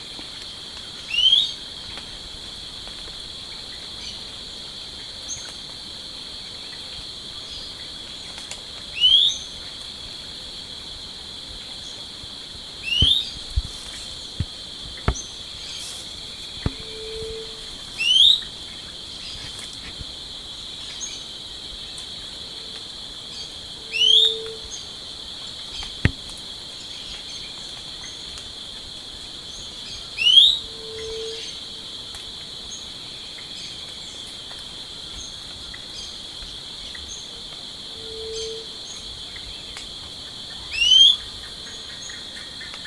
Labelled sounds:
Fuscous Flycatcher (Cnemotriccus fuscatus)
- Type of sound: call
- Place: Agronomia UFGO - Rio Meia Ponte/Córrego Samambaia., Brazil
- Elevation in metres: 800
- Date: 2019-06-14 07:00
- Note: Mata de galeria do rio Meia Ponte - Área com vegetação densa e instransponivel - Agradecimentos ao prof. Jayrson Araujo pelas coordenadas. Agronomia UFGO